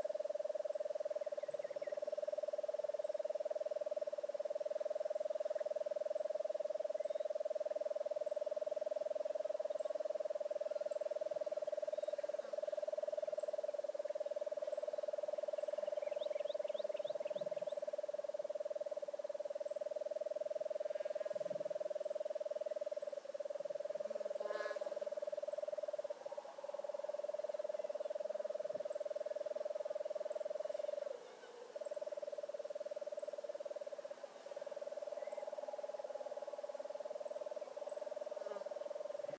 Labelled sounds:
Lesser Nighthawk (Chordeiles acutipennis)
- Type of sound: song